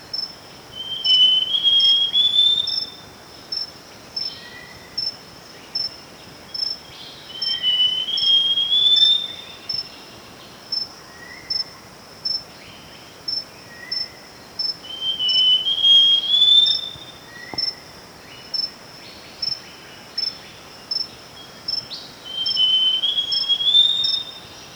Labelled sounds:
Scaly-crowned Babbler (Malacopteron cinereum)
- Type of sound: song
- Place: Poring Hotsprings, Malaysia
- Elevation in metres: 500
- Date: 1982-11-24 06:45